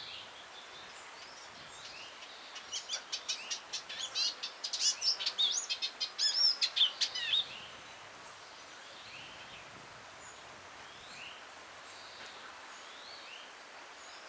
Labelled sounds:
Western Olivaceous Warbler (Iduna opaca)
- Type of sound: song